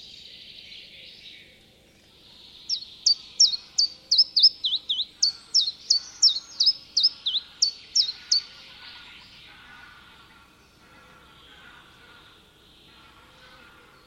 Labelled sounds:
Common Chiffchaff (Phylloscopus collybita)
- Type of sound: song